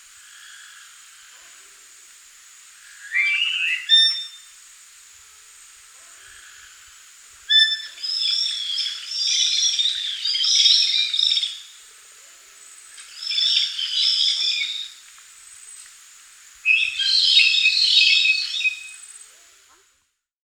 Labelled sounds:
White-bellied Parrot (Pionites leucogaster)
- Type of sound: call